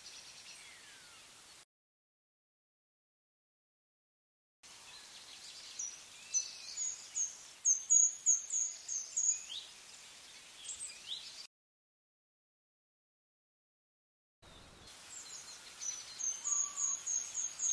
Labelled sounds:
Short-toed Treecreeper (Certhia brachydactyla)